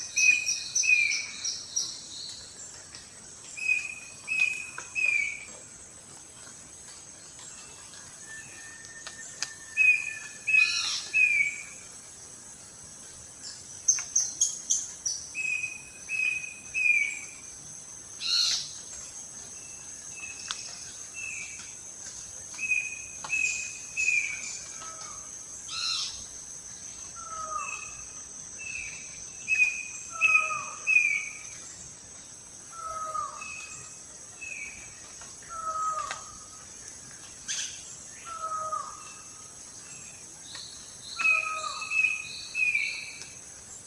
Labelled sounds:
Chestnut-backed Antbird (Poliocrania exsul)
- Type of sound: song